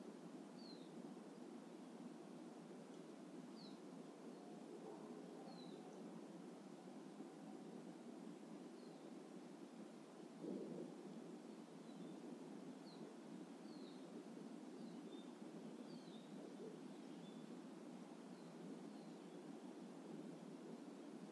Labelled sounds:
Eurasian Siskin (Spinus spinus)
- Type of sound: call, flight call
- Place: Bobingen / Schwettinger -in Bayern, Germany
- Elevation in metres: 516
- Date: 2018-11-20